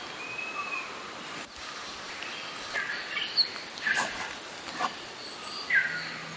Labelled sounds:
Turquoise Tanager (Tangara mexicana)
- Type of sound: song
- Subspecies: brasiliensis
- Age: adult
- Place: Reserva Natural da Vale - Linhares, Espirito Santo, Brazil
- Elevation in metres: 70
- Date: 2019-10-19 6:49